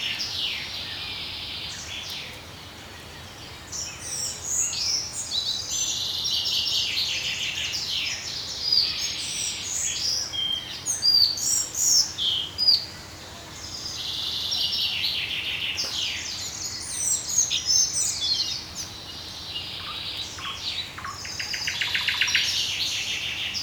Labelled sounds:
Collared Flycatcher (Ficedula albicollis)
- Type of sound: song